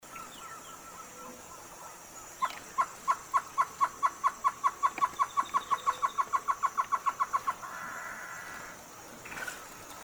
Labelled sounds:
Great Antshrike (Taraba major)
- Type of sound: song
- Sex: male
- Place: Puerto Leguízamo, Putumayo, Colombia
- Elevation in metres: 190
- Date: 2020-11-21 07:30